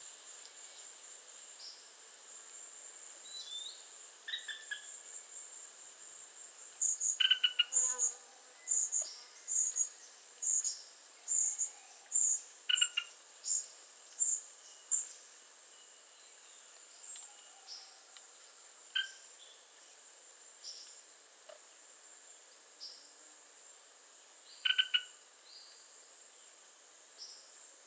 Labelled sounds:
Flammulated Bamboo Tyrant (Hemitriccus flammulatus)
- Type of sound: call